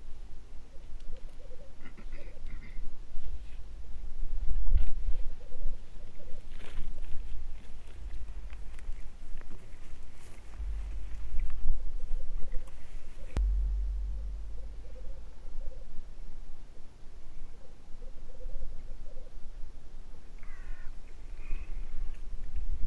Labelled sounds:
Black Grouse (Lyrurus tetrix)